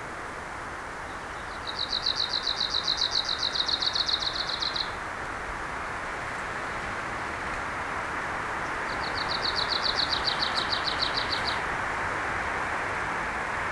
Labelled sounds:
Arctic Warbler (Phylloscopus borealis)
- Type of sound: song